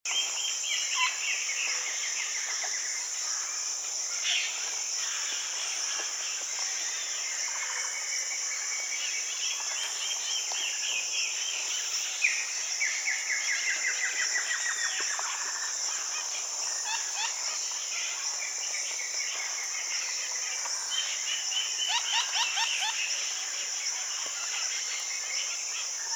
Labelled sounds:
Rufous Twistwing (Cnipodectes superrufus)
- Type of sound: call
- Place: Oceania, Madre de Dios, Peru
- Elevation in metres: 300
- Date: 2011-11-21 05:30
- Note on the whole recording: Response to playback from male. When seen, perched about 2m up in collapsed Guadua thicket nearly ready to bloom; open canopy. Bird was reluctant to approach in response to playback